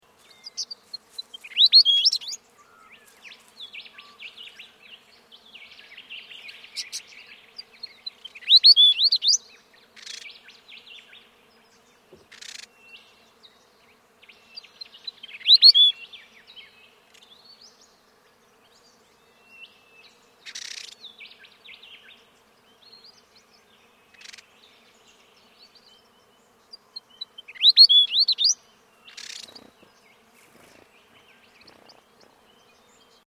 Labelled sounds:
Weebill (Smicrornis brevirostris)
- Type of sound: call, duet
- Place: Capertee Valley, NSW, Australia
- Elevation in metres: 377
- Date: 2001-11-09 11:40
- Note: duets and calls from pair nest-building